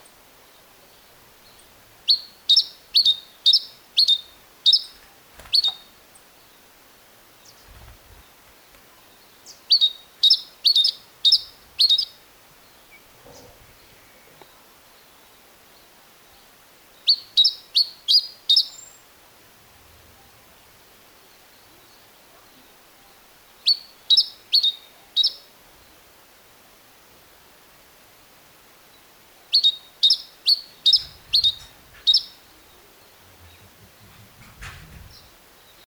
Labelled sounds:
Grey-hooded Sierra Finch (Phrygilus gayi)
- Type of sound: song